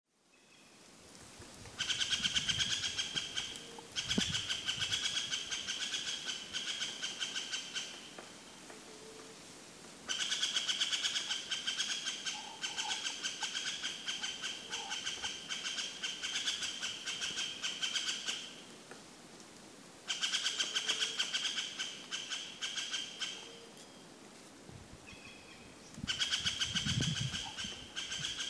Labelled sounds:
White-tailed Jay (Cyanocorax mystacalis)
- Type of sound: alarm call
- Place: Reserva Natural La Ceiba (Zapotillo - Loja) Cabeza de Toro, Ecuador
- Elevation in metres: 460
- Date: 2014-02-16 10:30